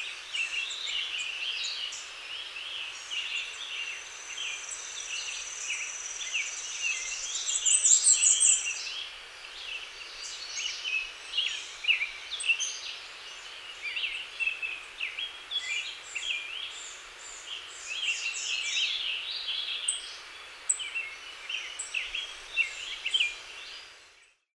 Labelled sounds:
Cape May Warbler (Setophaga tigrina)